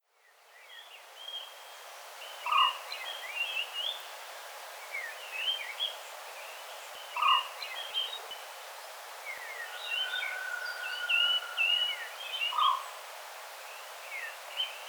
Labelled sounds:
African Scops Owl (Otus senegalensis)
- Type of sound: call
- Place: Graaff-Reinet, Western District, Eastern Cape, South Africa
- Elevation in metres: 750
- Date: 2019-09-25 05:30
- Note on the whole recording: Bird calling along Sundays river